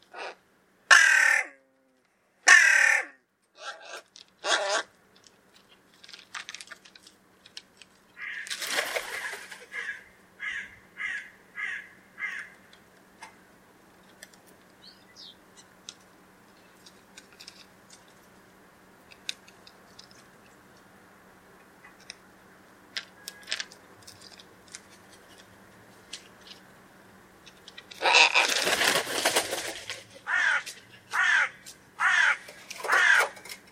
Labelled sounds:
Hooded Crow (Corvus cornix)
- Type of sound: call
- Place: Berlin-Kreuzberg, Germany
- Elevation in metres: 40
- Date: 2022-08-22 08:10